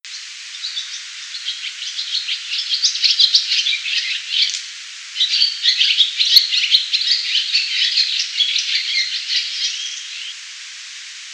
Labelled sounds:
Barn Swallow (Hirundo rustica)
- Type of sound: song
- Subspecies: tytleri
- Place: Baikal Ringing Station, Tankhoy, Irkutsk, Russian Federation
- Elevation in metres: 440
- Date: 2018-06-09 14:50